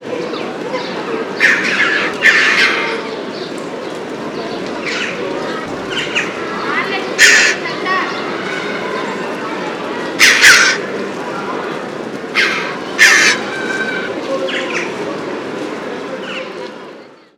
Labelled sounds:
Red-billed Chough (Pyrrhocorax pyrrhocorax)
- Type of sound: call
- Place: Segovia, Spain
- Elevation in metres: 1000
- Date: 2013-03-29 13:13